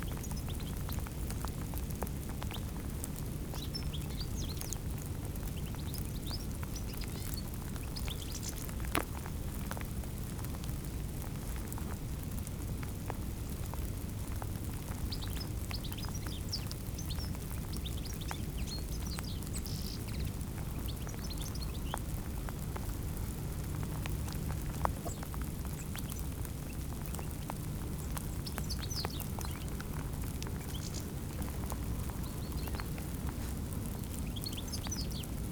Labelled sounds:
European Goldfinch (Carduelis carduelis)